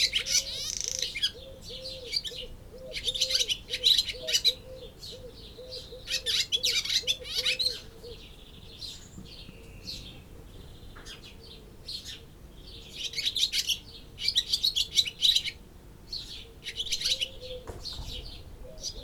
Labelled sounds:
Barn Swallow (Hirundo rustica)
- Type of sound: call
- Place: Helperthorpe, United Kingdom
- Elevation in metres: 80
- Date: 2011-08-02 05:41